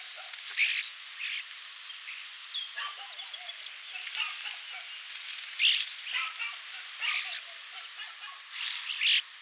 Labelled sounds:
Common Starling (Sturnus vulgaris)
- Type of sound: flight call, rolled call
- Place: Lège-Cap-Ferret, Gironde, Nouvelle-Aquitaine, France
- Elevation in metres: 10
- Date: 2019-10-23 09:00